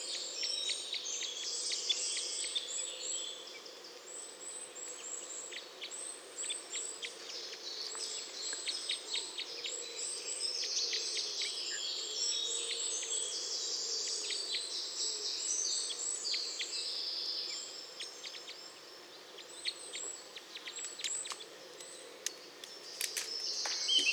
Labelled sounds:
Red Crossbill (Loxia curvirostra)